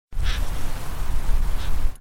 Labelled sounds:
Great Snipe (Gallinago media)
- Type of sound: flight call
- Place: Utula, Ruokolahti, South Karelia, Finland
- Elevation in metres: 80
- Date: 2012-09-07